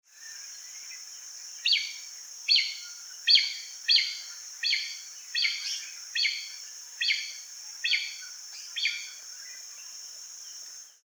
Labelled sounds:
African Pied Hornbill (Lophoceros fasciatus)
- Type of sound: call
- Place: Sempaya, Semuliki National Park, Bundibugyo, Western Region, Uganda
- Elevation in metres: 700
- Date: 2015-03-08 08:33
- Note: Same individual featured in XC284883. Habitat: secondary evergreen forest